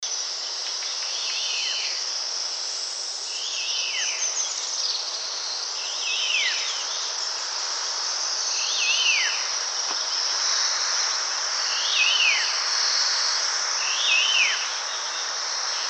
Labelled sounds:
Scaly Laughingthrush (Trochalopteron subunicolor)
- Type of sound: song
- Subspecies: subunicolor
- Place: Yonkola Highway at 2200m, Bhutan
- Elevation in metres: 2200
- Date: 2019-11-16 09:36
- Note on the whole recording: Assumed to be this species